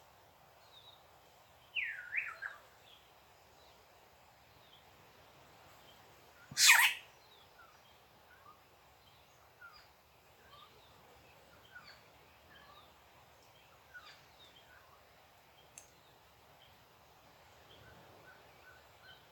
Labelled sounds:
Green Oriole (Oriolus flavocinctus)